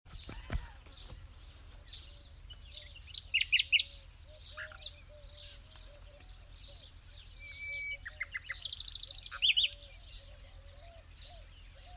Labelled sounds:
Common Nightingale (Luscinia megarhynchos)
- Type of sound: song
- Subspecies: golzii
- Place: Sabah al-ahmad nature reserve, Kuwait
- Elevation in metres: 60
- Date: 2018-05-05 10:00